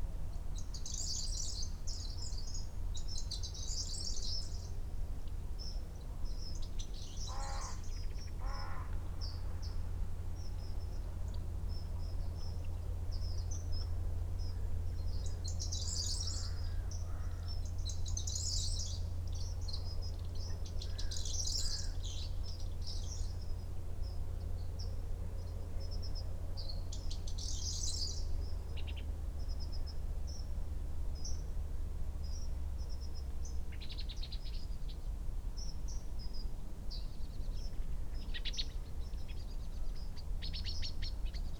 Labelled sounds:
Corn Bunting (Emberiza calandra)